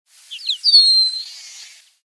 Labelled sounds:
Long-tailed Meadowlark (Leistes loyca)
- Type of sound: song
- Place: Sierra de la Ventana, Buenos Aires, Argentina